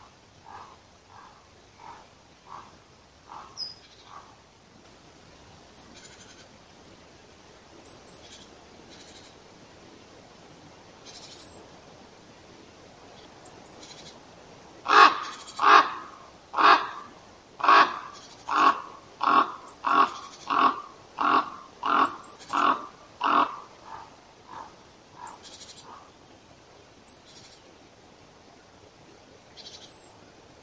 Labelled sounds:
Northern Raven (Corvus corax)
- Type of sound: call